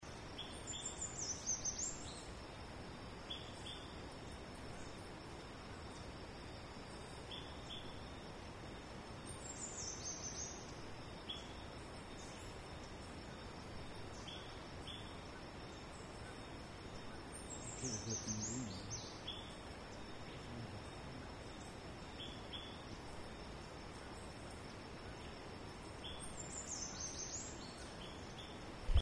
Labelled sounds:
Choco Vireo (Vireo masteri)
- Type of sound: song
- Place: Montezuma Peak Road, Pueblo Rico, Risaralda, W Andes - Tatama National Park, Colombia
- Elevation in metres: 1490
- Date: 2012-05-03 13:00